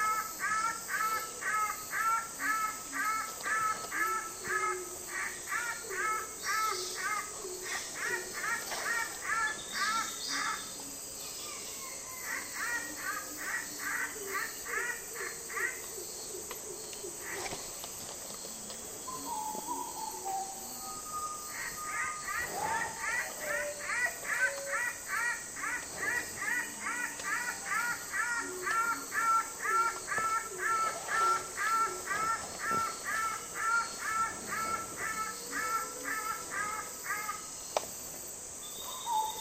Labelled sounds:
King Bird-of-paradise (Cicinnurus regius)
- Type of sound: call